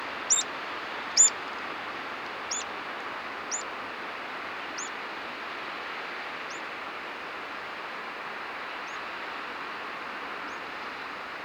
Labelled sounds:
European Rock Pipit (Anthus petrosus)
- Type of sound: flight call
- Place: Île-de-Sein, Finistère, Bretagne, France
- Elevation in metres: 0
- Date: 2019-10-10 09:00